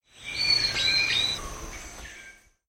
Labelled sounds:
Southern Beardless Tyrannulet (Camptostoma obsoletum)
- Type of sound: song
- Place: La Escalera, Bolívar, Venezuela
- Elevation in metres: 1400
- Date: 2008-04-30 00:00